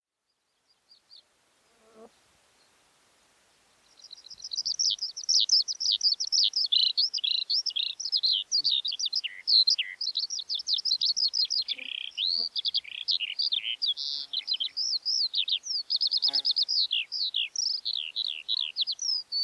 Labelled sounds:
Eurasian Skylark (Alauda arvensis)
- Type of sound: song
- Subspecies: intermedia
- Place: Muraviovka Park, Russian Federation
- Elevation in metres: 120
- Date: 2016-06-02 13:30